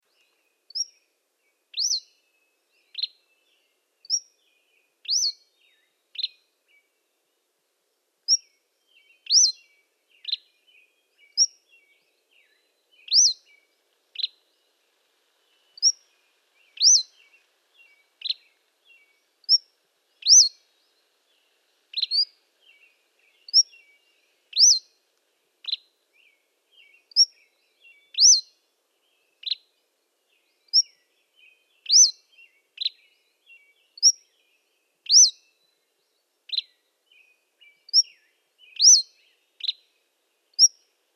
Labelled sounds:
Cordilleran Flycatcher (Empidonax occidentalis)
- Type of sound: dawn song
- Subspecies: hellmayri
- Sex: male
- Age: adult
- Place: Clark Peak area, Pinaleño Mountains, Graham County, Arizona, United States
- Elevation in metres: 2700
- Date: 2020-06-11 04:30
- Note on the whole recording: not seen; probably from about 2/3 height in 20 m conifers